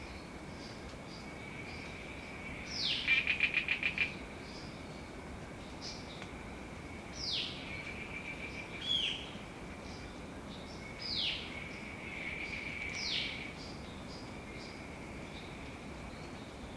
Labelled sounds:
White-capped Tanager (Sericossypha albocristata)